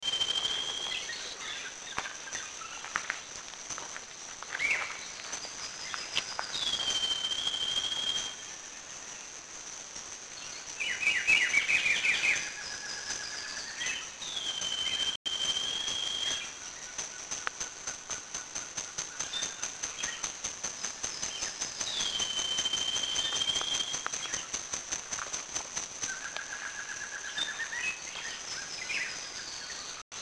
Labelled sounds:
Trilling Gnatwren (Ramphocaenus melanurus)
- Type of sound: song
- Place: Pipeline Road, Colon, Panama
- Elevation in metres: 50
- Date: 2012-05-03